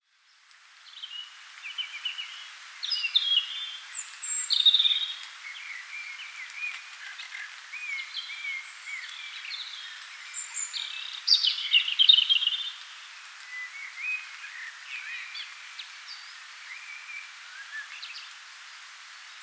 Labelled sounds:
European Robin (Erithacus rubecula)
- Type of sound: song
- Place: Ioannina (near Chionades), Epirus, Decentralized Administration of Epirus and Western Macedonia, Greece
- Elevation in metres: 1100
- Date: 2016-06-07 16:07